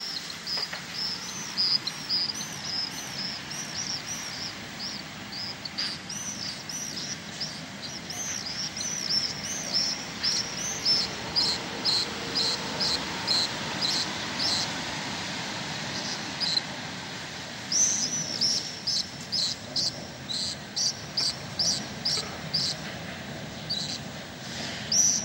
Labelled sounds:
Common Swift (Apus apus)
- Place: Observatoriegatan (near Stockholm), Stockholm Municipality, Stockholms län, Sweden
- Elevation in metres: 40
- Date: 2023-07-25 09:30
- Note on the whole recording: Recorded from 1,5 meters away from the nest in a 6 stor innercity house.There are nestlings there,but I am not quite shure that they are the ones you hear.The sounds maybe come from the adults also? Or a mix from both young and adults?